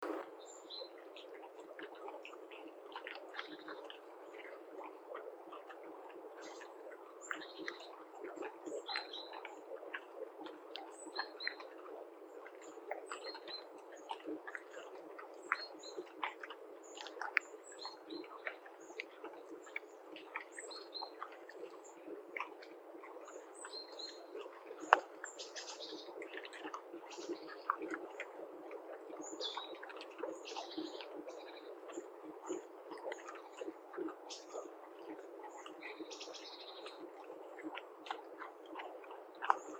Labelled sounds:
Great Tit (Parus major)
- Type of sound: call
- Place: Augsburg, Siebenbrunn-Süd north, Germany
- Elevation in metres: 500
- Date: 2017-10-02 07:30